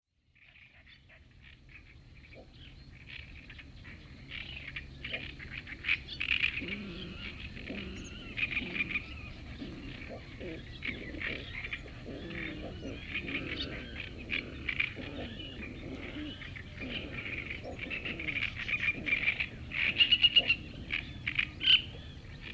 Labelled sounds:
Great Reed Warbler (Acrocephalus arundinaceus)
- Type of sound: song
- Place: Niğde Merkez, Nigde, Turkey
- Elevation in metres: 1400
- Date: 2007-05-24 06:00